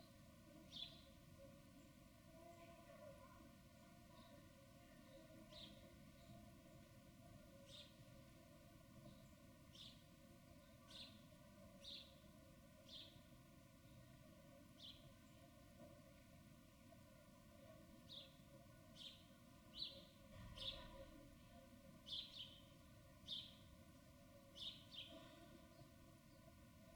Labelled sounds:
House Sparrow (Passer domesticus)